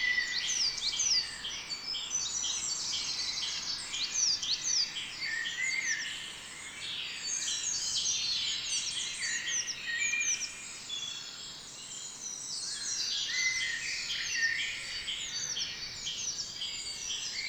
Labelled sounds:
Coal Tit (Periparus ater)